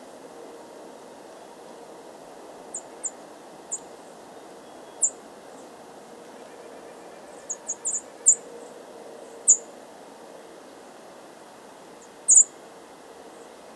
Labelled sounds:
American Tree Sparrow (Spizelloides arborea)
- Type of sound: call